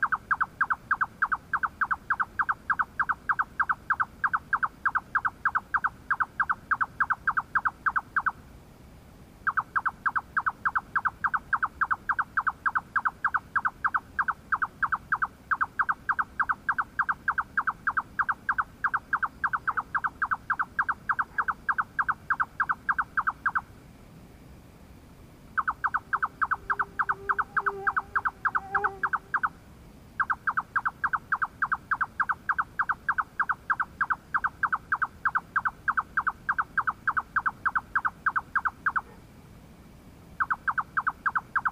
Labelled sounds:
Red-necked Nightjar (Caprimulgus ruficollis)